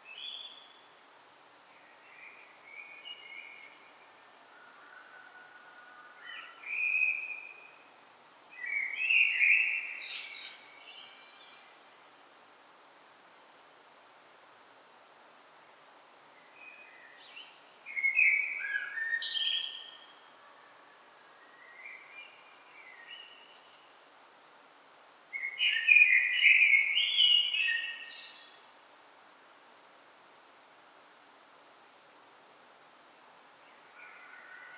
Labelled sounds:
Common Blackbird (Turdus merula)
- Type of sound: song